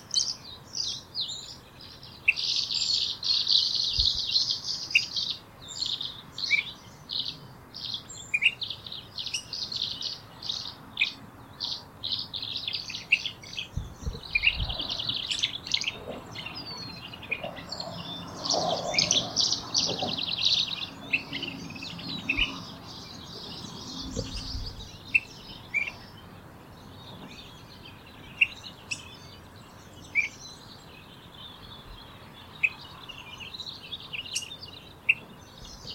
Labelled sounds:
Ash-throated Flycatcher (Myiarchus cinerascens)
- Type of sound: call